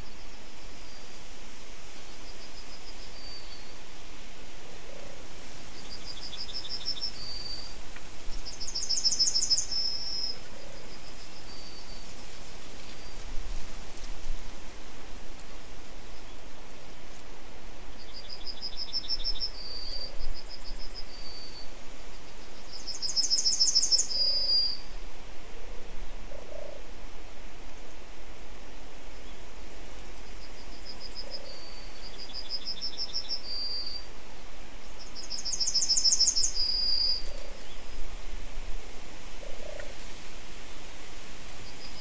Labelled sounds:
Yellowhammer (Emberiza citrinella)
- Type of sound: song